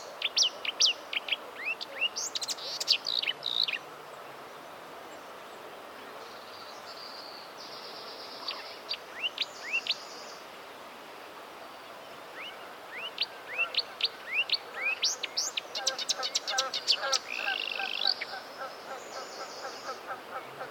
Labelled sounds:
Marsh Warbler (Acrocephalus palustris)
- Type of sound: song